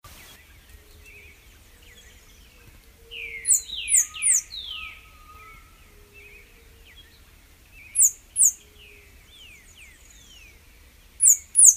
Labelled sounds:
Saffron-billed Sparrow (Arremon flavirostris)
- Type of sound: song
- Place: Parque Nacional Chaco, Chaco, Argentina
- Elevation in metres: 80
- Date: 2016-11-04 06:30